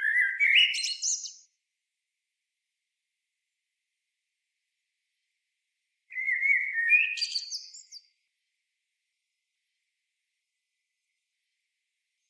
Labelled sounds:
Common Blackbird (Turdus merula)
- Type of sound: song